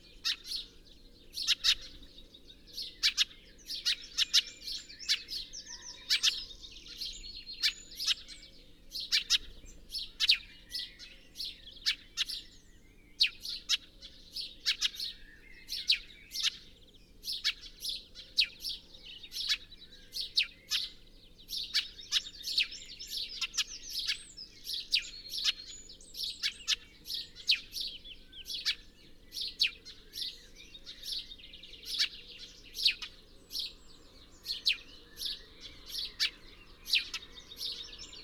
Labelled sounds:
Eurasian Tree Sparrow (Passer montanus)
- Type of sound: call